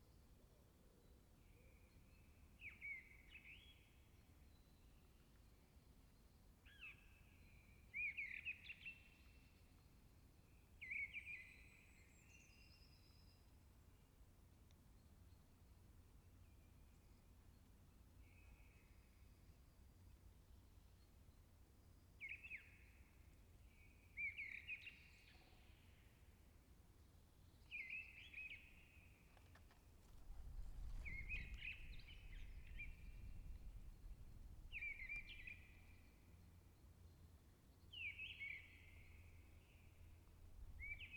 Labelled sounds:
Mistle Thrush (Turdus viscivorus)
- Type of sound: song